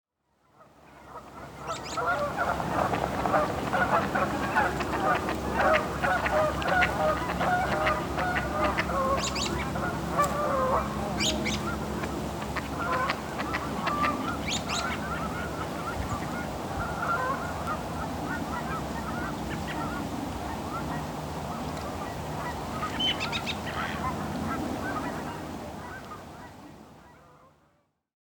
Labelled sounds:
Mallard (Anas platyrhynchos)
- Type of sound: call
- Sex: male
- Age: adult
- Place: Pella Crossing, Boulder Cty, Colorado, United States
- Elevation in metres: 1500
- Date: 2022-11-11 16:18
- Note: Natural vocalization from a pond edge